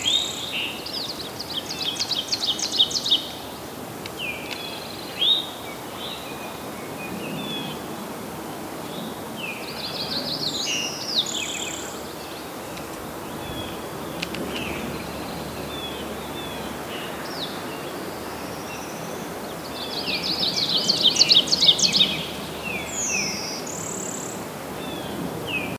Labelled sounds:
Golden-winged Warbler (Vermivora chrysoptera)
- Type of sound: song